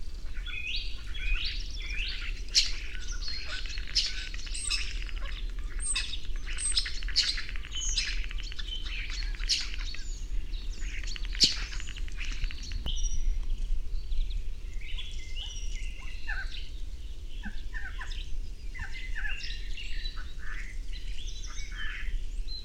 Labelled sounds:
Common Starling (Sturnus vulgaris)
- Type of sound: song